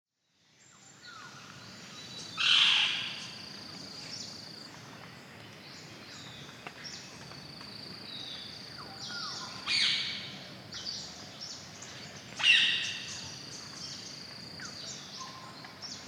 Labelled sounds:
Rose-ringed Parakeet (Psittacula krameri)
- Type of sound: call
- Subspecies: borealis
- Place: Bardiya National Park, Bardiya, Lumbini Province, Nepal
- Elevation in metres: 170
- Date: 2023-02-26 07:00